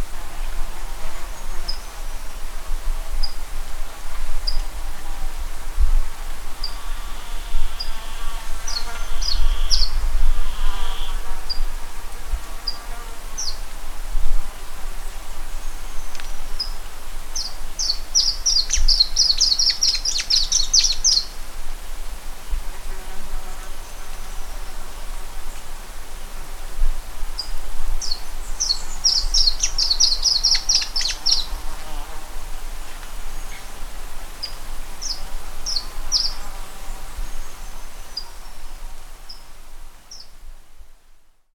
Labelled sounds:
Chestnut-bellied Flowerpiercer (Diglossa gloriosissima)
- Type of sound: song